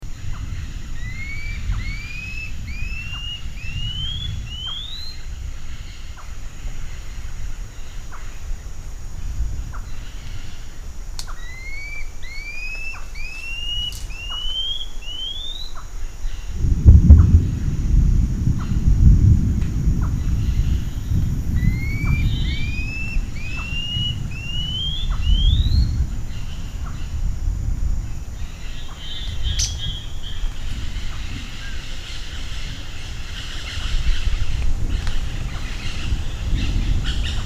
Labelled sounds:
Common Scale-backed Antbird (Willisornis poecilinotus)
- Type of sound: song
- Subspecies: griseiventris
- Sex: female, male
- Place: Fazenda Marandu, Juína, Mato Grosso, Brazil
- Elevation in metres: 320
- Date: 2012-01-17 18:26